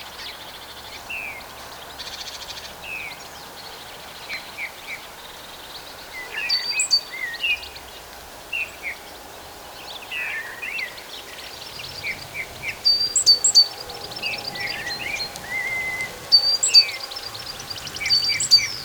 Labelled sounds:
Eurasian Bullfinch (Pyrrhula pyrrhula)
- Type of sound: song